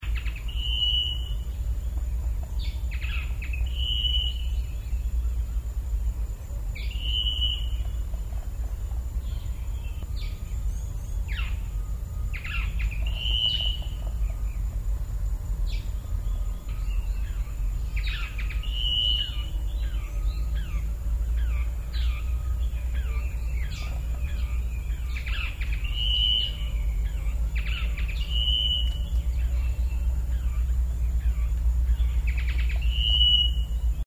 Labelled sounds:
Brubru (Nilaus afer)
- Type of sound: call
- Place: Hoedspruit, South Africa
- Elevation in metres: 523
- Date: 2009-01-02 08:45